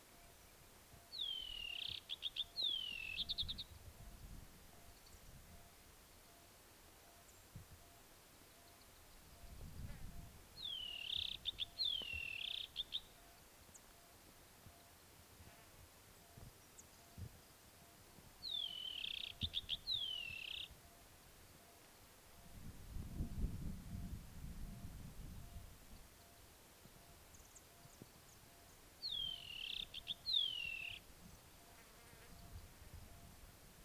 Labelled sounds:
Littoral Rock Thrush (Monticola imerina)
- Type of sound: song
- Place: Anakao, Atsimo-Andrefana, Toliara Province, Madagascar
- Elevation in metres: 10
- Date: 2023-12-31 06:30